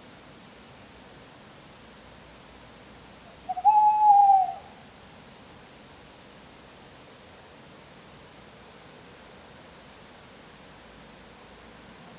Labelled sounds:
Tawny Owl (Strix aluco)
- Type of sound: call